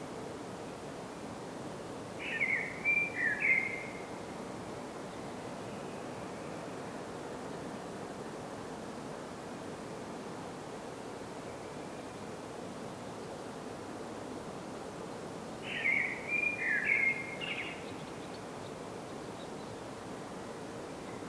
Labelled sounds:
Common Blackbird (Turdus merula)
- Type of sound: song